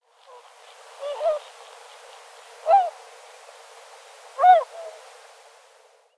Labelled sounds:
Whooper Swan (Cygnus cygnus)
- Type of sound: flight call
- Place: Speicherkoog-Süd, Barlt, Dithmarschen, Schleswig-Holstein, Germany
- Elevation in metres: 0
- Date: 2013-11-17 11:23